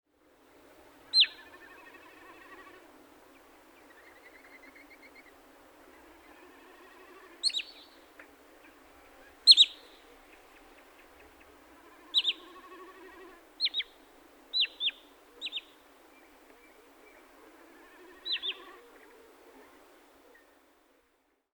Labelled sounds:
Wood Sandpiper (Tringa glareola)
- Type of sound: call
- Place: Gmina Szreńsk (near Przychód), Mława County, Masovian Voivodeship, Poland
- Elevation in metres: 110
- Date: 2015-05-04 21:30